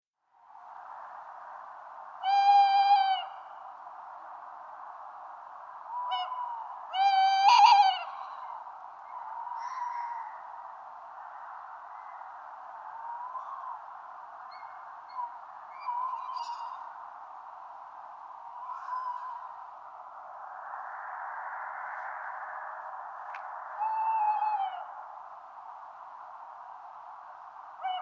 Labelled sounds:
Tawny Owl (Strix aluco)
- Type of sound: song
- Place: Bruinbos, Munte, Oost--Vlaanderen, Belgium
- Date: 2008-02-02 21:30